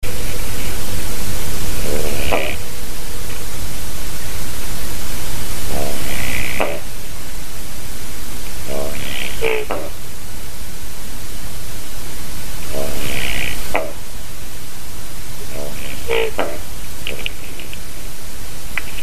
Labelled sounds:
Northern Raven (Corvus corax)
- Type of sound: song?, unknown
- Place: Vecpils pagasts, Durbe Municipality, Latvia
- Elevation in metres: 70
- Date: 2018-02-25 08:22